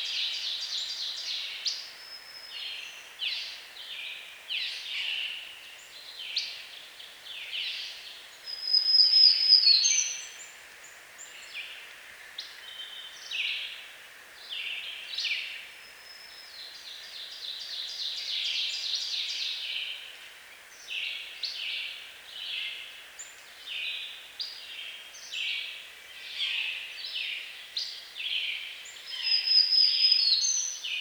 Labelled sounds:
Brown Creeper (Certhia americana)
- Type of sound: song